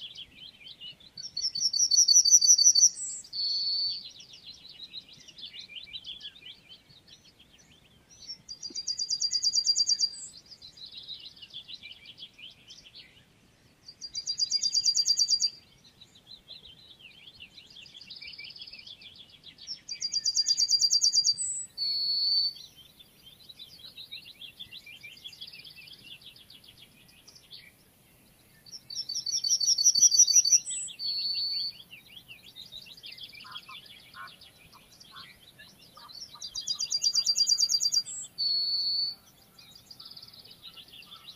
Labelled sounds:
Yellowhammer (Emberiza citrinella)
- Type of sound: song